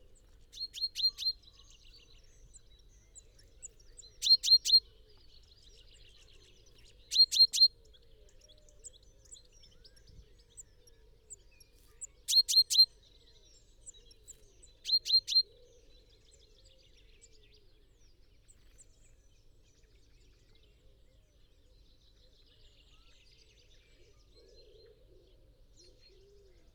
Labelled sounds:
Great Tit (Parus major)
- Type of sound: call